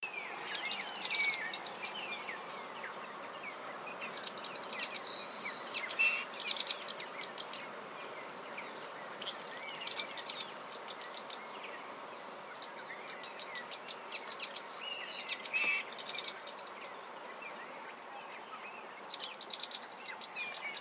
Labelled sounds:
Thick-billed Weaver (Amblyospiza albifrons)
- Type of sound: song
- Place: Makana Local Municipality (near Grahamstown), Western District, Eastern Cape, South Africa
- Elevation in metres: 550
- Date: 2019-10-28 09:30